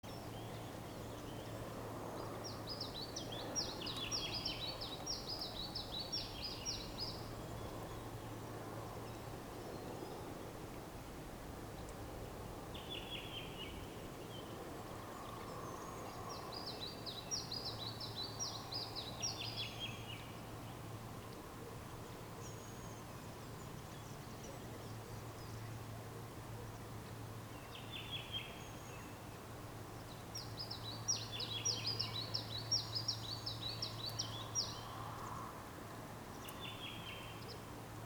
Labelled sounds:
Common Chiffchaff (Phylloscopus collybita)
- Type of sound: song
- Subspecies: tristis
- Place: Noyabrsk, Gorod Noyabr'sk, Yamalo-Nenetskiy, Russian Federation
- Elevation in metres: 100
- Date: 2018-05-28 09:00